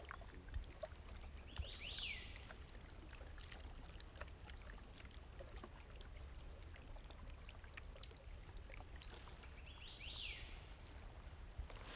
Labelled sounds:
Taiwan Cupwing (Pnoepyga formosana)
- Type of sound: song